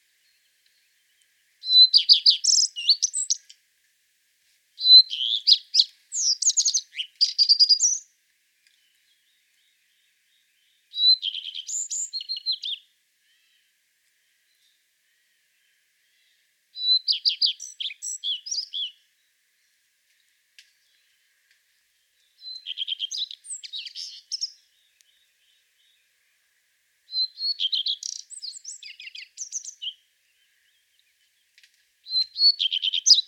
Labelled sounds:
Common Redstart (Phoenicurus phoenicurus)
- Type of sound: song
- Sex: male
- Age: adult
- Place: Vitrolles, Bouches-du-Rhône, Provence-Alpes-Côte d'Azur, France
- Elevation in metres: 140
- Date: 2020-04-12 08:00
- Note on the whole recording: Bass cut 1800 Hz. Song with some imitations